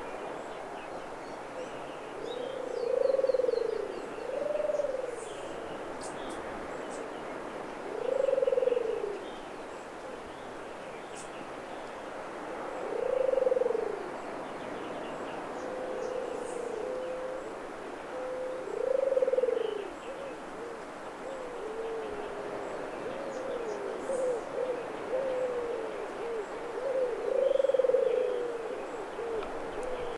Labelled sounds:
Scaly-naped Pigeon (Patagioenas squamosa)
- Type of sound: song
- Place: Grenadines, St Vincent & Grenadines
- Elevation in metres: 10
- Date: 2017-02-23 06:45